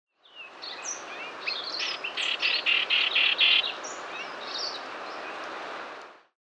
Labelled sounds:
Miombo Tit (Melaniparus griseiventris)
- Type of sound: call
- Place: Mutinondo Wilderness area, Northern Province, Zambia
- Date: 2016-09-12 11:00